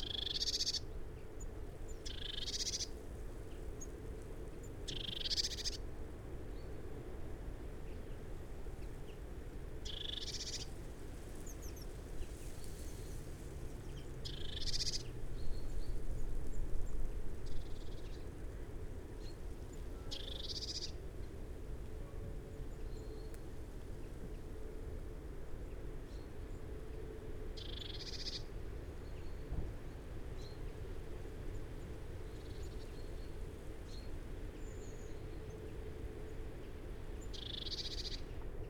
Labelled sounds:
Eurasian Blue Tit (Cyanistes caeruleus)
- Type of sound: call